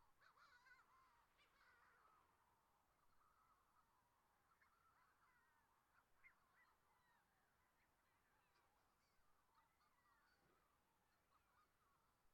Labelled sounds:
Manx Shearwater (Puffinus puffinus)